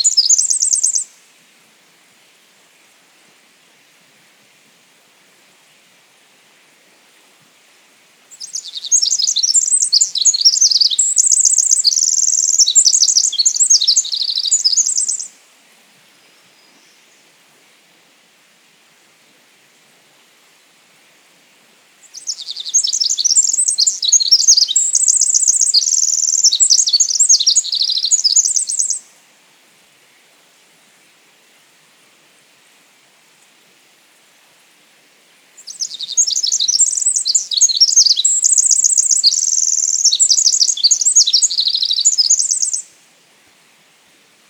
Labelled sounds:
Pacific Wren (Troglodytes pacificus)
- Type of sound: song